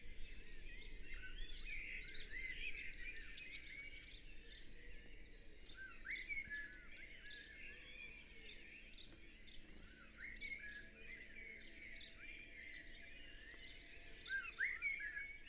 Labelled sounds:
Eurasian Blue Tit (Cyanistes caeruleus)
- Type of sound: call, song
- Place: Ryedale District (near Helperthorpe), North Yorkshire, England, United Kingdom
- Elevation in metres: 80
- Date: 2017-04-15 05:16
- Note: Blue tit song ... call ..? not filtered ... parabolic ... background noise ... recorded close to nest site